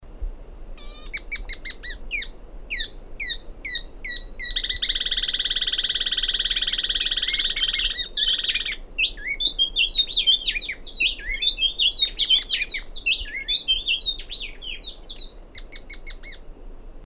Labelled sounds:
Brown-rumped Tapaculo (Scytalopus latebricola)
- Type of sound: song
- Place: Colombia RNA El Dorado, Sierra de Santa Marta, Magdalena, Colombia
- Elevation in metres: 2500
- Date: 2007-06-22 08:53